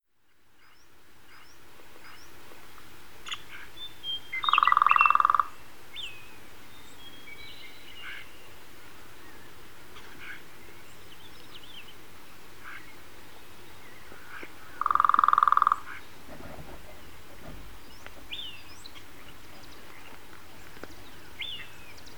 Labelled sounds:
Nuttall's Woodpecker (Dryobates nuttallii)
- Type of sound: Drumming, Call
- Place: El Chorro Regional Park, San Luis Obispo, CA, United States
- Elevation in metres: 96
- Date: 1998-03-14